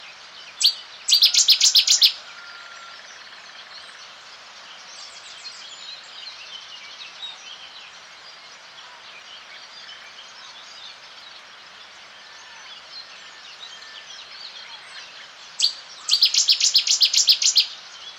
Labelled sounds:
Cetti's Warbler (Cettia cetti)
- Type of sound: song
- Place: Limni Agias, Chania, Crete, Greece
- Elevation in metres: 40
- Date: 2013-05-06 05:30